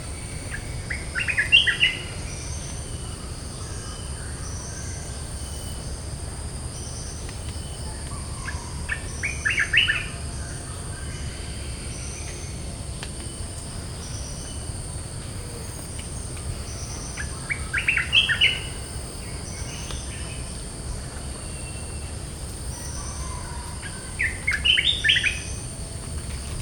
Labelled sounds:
Olive-winged Bulbul (Pycnonotus plumosus)
- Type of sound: song
- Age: adult
- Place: Pulau Ubin, Singapore
- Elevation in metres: 50
- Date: 2021-04-18 08:45